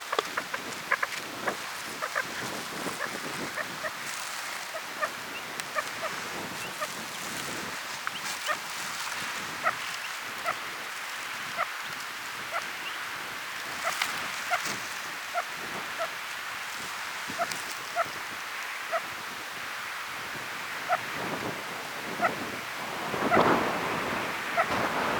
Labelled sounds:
White-tailed Ptarmigan (Lagopus leucura)
- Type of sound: call
- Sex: female
- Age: juvenile
- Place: Piegan Pass GNP, Glacier County, Montana, United States
- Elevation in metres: 2300
- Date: 2017-07-09 14:54
- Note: Recording amplified. High pass filter 12db. Female with 6 3-5 day old chicks